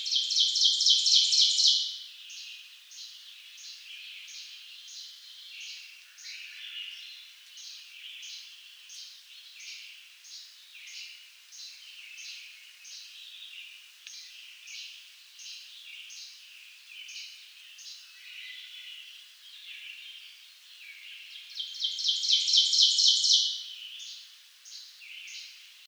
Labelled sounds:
Ovenbird (Seiurus aurocapilla)
- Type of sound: song